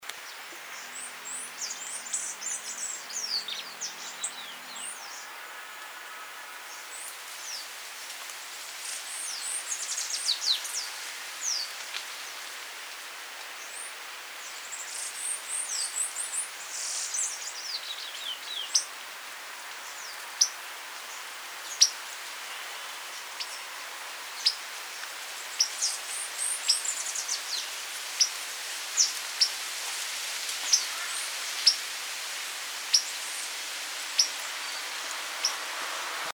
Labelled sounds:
Cuzco Brushfinch (Atlapetes canigenis)
- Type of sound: call, duet
- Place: Carrizales, Abra Malaga Area, Cusco, Peru
- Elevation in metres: 3500
- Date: 2014-07-10 12:30
- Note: Response to playback from a pair (same as in XC277036) in bamboo and second growth woodland edge. The louder "tchip" call is possibly Coeligena violifer, but this was not confirmed